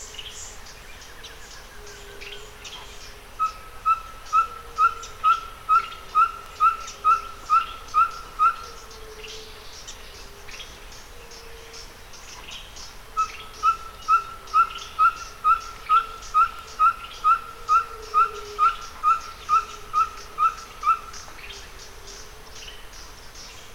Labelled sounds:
Ferruginous Pygmy Owl (Glaucidium brasilianum)
- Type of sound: song